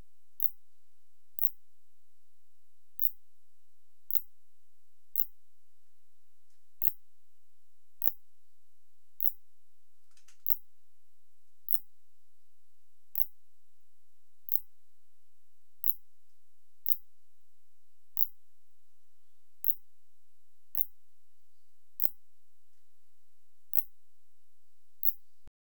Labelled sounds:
Mediterranean Katydid (Phaneroptera nana)
- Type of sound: ? calling song